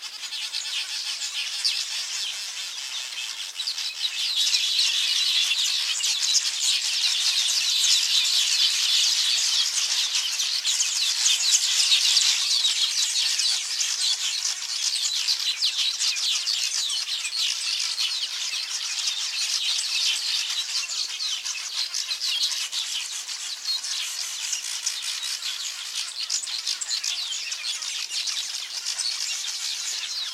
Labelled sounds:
Cape Weaver (Ploceus capensis)
- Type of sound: call
- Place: Greater Hermanus, Overberg District Municipality, Western Cape, South Africa
- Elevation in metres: 150
- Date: 2018-07-29 17:18
- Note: A cacophony of Cape Weavers in a reed bed